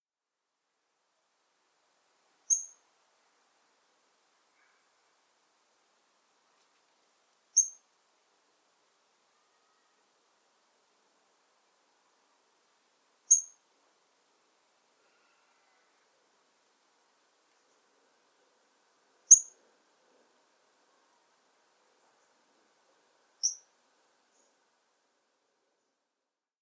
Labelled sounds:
European Robin (Erithacus rubecula)
- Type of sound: call
- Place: Arnhem, Arnhem, Gelderland, Netherlands
- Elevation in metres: 10
- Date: 2017-09-27 07:04